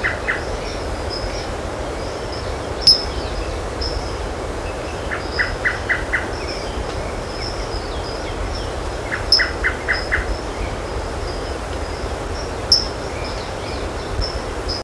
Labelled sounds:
Blackish Tapaculo (Scytalopus latrans)
- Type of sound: song